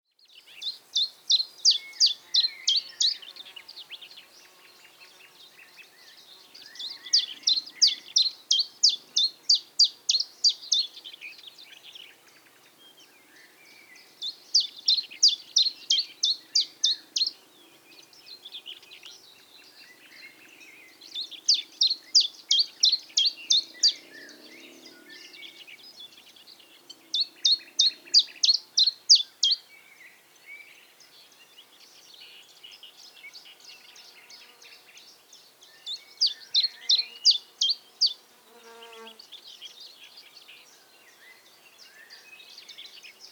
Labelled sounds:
Common Chiffchaff (Phylloscopus collybita)
- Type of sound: song
- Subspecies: menzbieri
- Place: Darkesh, Maneh Va Samalqan, North Khorasan Province, Iran
- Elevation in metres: 1500
- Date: 2022-04-29 10:35